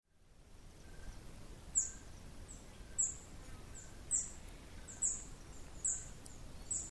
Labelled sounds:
Malachite Kingfisher (Corythornis cristatus)
- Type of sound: flight call
- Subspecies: galeritus
- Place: Gonse Forest, Burkina Faso
- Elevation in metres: 280
- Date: 2010-05-22 15:30